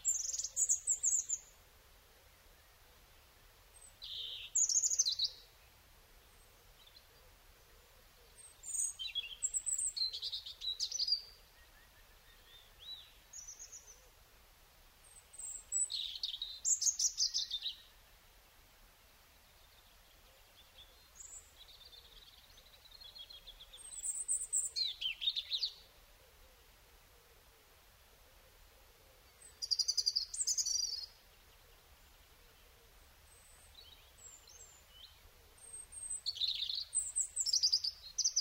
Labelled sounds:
European Robin (Erithacus rubecula)
- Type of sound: song